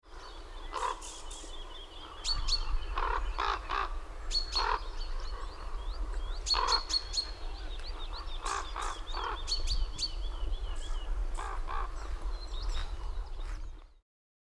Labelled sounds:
Northern Raven (Corvus corax)
- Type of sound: flight call
- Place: Gmina Lipowiec Kościelny, mławski, mazowieckie, Poland
- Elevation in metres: 160
- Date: 2017-04-03 10:00